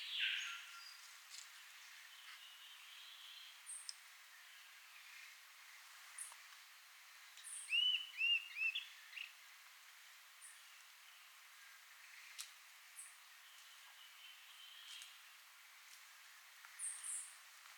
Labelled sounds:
Yungas Tyrannulet (Phyllomyias weedeni)